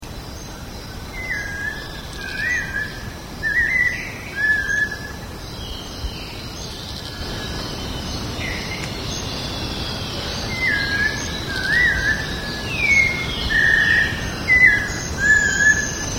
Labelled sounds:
White-necked Thrush (Turdus albicollis)
- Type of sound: Song
- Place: Chalalan; Madidi NP, La Paz, Bolivia
- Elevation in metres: 350
- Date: 1998-02-17 6:52